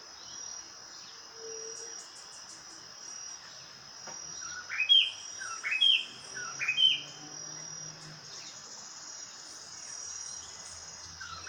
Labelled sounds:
Bay Wren (Cantorchilus nigricapillus)
- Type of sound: song